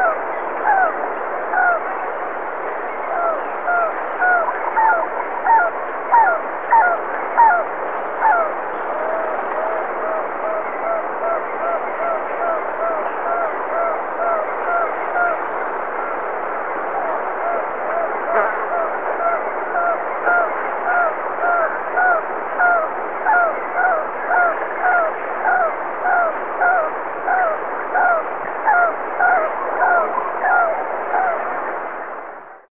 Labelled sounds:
Pearly-breasted Cuckoo (Coccyzus euleri)
- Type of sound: song